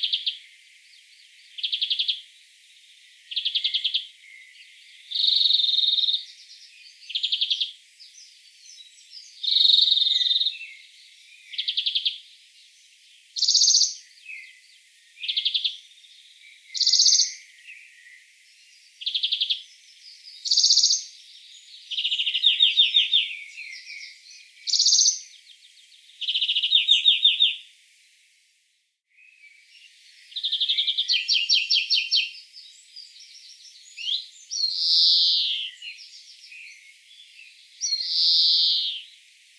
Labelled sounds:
European Greenfinch (Chloris chloris)
- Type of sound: song